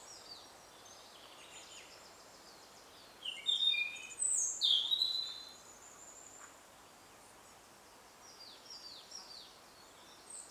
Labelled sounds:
European Robin (Erithacus rubecula)
- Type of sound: song